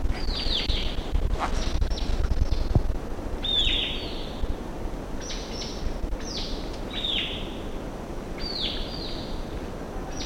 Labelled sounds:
White-capped Tanager (Sericossypha albocristata)
- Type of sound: song